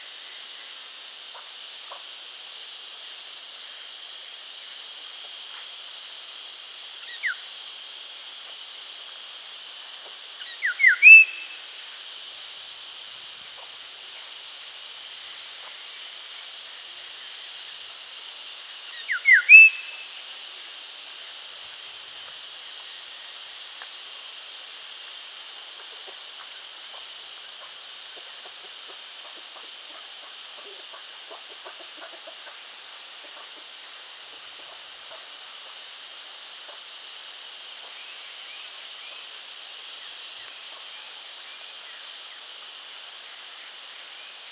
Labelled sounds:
Common Iora (Aegithina tiphia)
- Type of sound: song